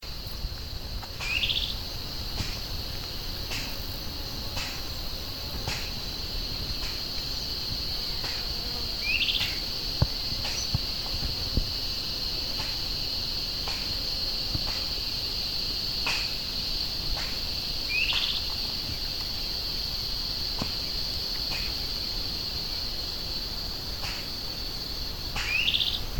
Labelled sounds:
Olive-chested Flycatcher (Myiophobus cryptoxanthus)
- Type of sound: song
- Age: adult
- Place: Santa Rosa, Cauca, Colombia
- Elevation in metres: 1000
- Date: 2024-01-18 14:30